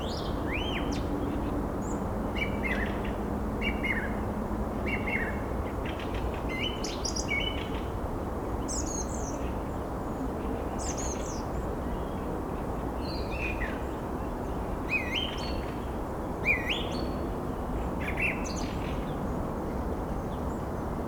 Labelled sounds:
Song Thrush (Turdus philomelos)
- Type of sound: song